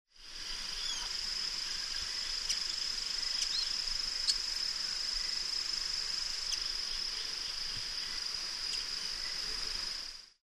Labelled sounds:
Jameson's Antpecker (Parmoptila jamesoni)
- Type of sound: call
- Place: Buhoma, Bwindi Impenetrable Forest, Uganda
- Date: 2022-06-25 16:00